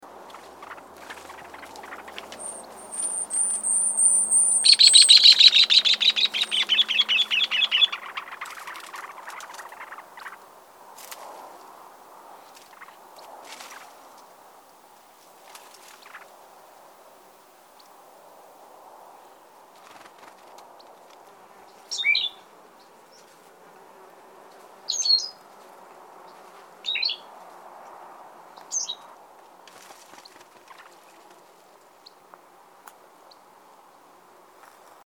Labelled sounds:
Large-footed Finch (Pezopetes capitalis)
- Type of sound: call, song
- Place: Antenna road, Cerro de la Muerte, San José, Costa Rica
- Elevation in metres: 3500
- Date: 2019-02-16